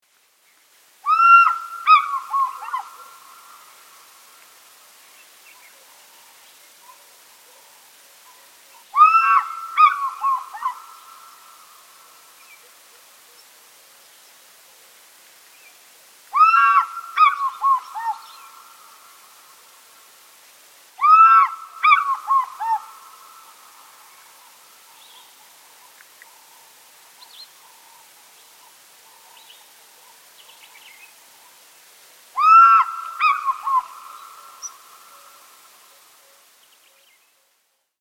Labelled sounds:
African Fish Eagle (Haliaeetus vocifer)
- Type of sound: call
- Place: Ndlambe Local Municipality (near Boesmansriviermond), Western District, Eastern Cape, South Africa
- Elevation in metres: 10
- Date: 2021-07-11 11:02
- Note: One of a pair perched on a Euphorbia alongside a river. Intervals between calls shortened